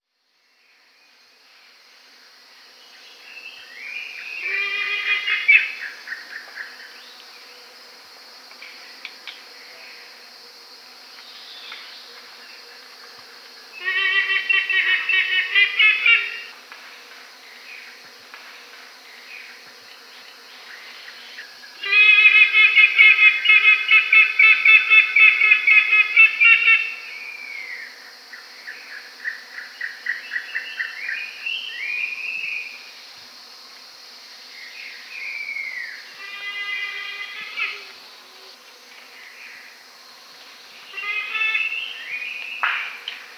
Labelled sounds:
Yellow-casqued Hornbill (Ceratogymna elata)
- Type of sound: duet, song
- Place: Gola Rainforest NP, Sierra Leone
- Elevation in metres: 280
- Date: 2023-02-03 18:24